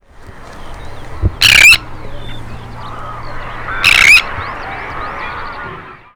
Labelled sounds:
Sandwich Tern (Thalasseus sandvicensis)
- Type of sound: flight call
- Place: Getterön Naturum (near Varberg), Varberg, Hallands län, Sweden
- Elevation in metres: 0
- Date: 2017-06-06 09:00